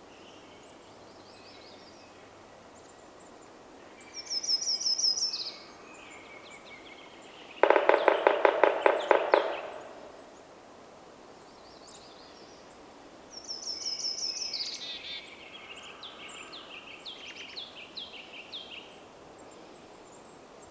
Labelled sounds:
Myrtle Warbler (Setophaga coronata)
- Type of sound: song